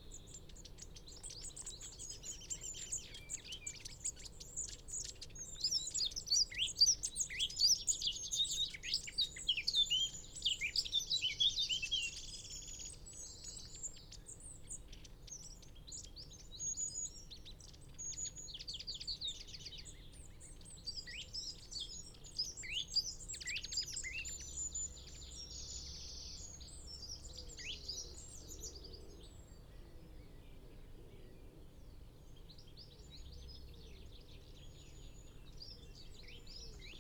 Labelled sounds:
Eurasian Blackcap (Sylvia atricapilla)
- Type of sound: song